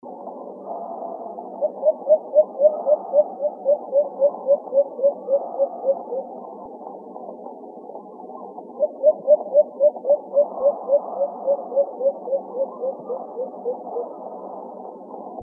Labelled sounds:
Bar-tailed Cuckoo-Dove (Macropygia nigrirostris)
- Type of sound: song
- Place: Madang Province, Papua New Guinea
- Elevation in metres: 40
- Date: 1990-07-04 07:00